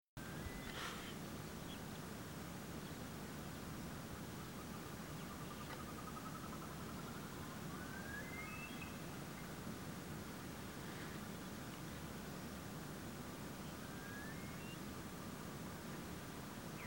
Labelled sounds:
Caspian Snowcock (Tetraogallus caspius)
- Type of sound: call
- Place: Kuzoluk Köyü, Yahyalı, Kayseri, Turkey
- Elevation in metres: 2800
- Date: 2016-05-21 06:30
- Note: I'm very happy to share this sound after couple of months. This sound and the species is very important in my life and as sure I will never forget